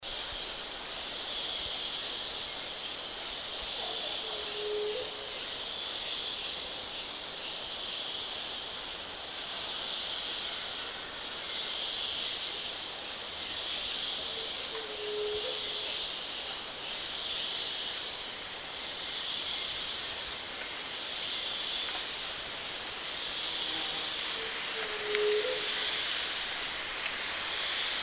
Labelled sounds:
White-tipped Dove (Leptotila verreauxi)
- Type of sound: song
- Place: Santa Cruz de Yojoa, Santa Cruz de Yojoa, Departamento de Cortés (Ecofinca Luna del Puente), Honduras
- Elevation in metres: 650
- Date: 2019-08-03 15:00
- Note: Muy dificil de ver. Grabado con OLYMPUS LS P4